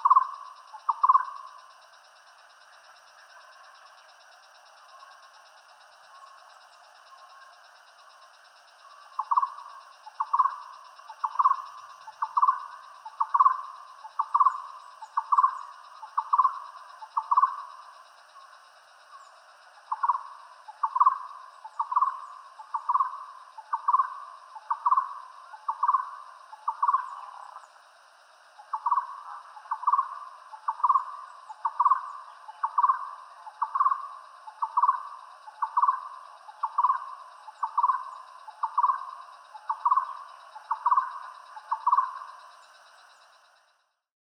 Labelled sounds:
Black-browed Barbet (Psilopogon oorti)
- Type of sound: song